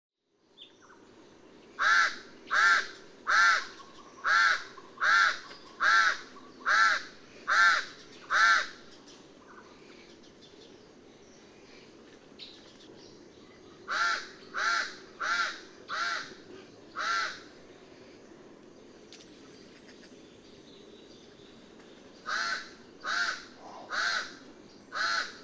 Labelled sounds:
Pied Crow (Corvus albus)
- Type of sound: call
- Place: Abuko Nature Reserve, Gambia
- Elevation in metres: 10
- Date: 2018-06-19 09:00